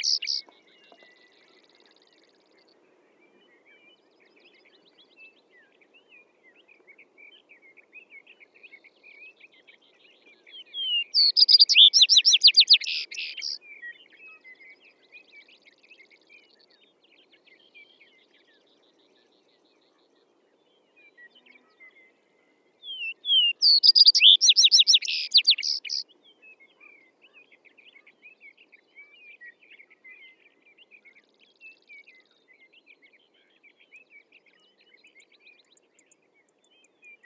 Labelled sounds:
Vesper Sparrow (Pooecetes gramineus)
- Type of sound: song